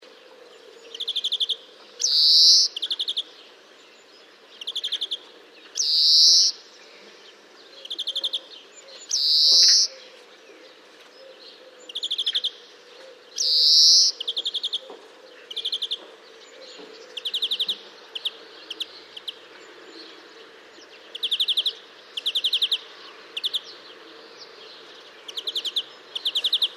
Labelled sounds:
European Greenfinch (Chloris chloris)
- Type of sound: song
- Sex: male
- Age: adult
- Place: Esparreguera, Baix Llobregat, Catalunya, Spain
- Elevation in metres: 240
- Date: 2020-04-19 08:00